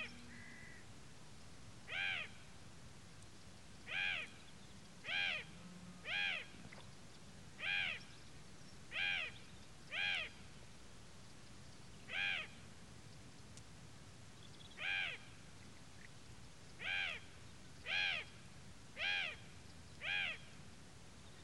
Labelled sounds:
Northern Raven (Corvus corax)
- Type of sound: call